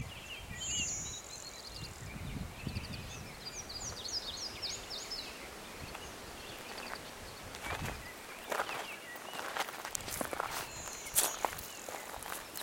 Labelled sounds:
Blue-winged Warbler (Vermivora cyanoptera)
- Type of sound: song
- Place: Cavan-Monaghan (near Cavan), Peterborough County, Ontario, Canada
- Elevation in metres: 320
- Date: 2015-05-24 06:30